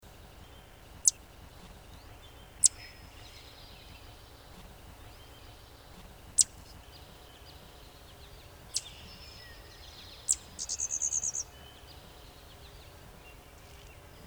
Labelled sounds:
Golden-winged Warbler (Vermivora chrysoptera)
- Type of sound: call and alternate song
- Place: Coberly Sods, Randolph Co., West Virginia, United States
- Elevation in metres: 860
- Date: 2010-05-02 18:30
- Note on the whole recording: a few contact calls and alternate song